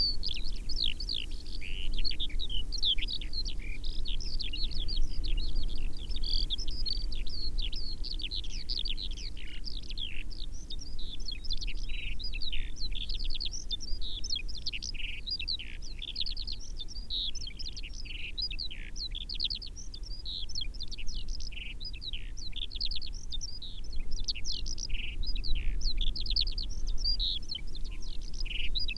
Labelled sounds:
Eurasian Skylark (Alauda arvensis)
- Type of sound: song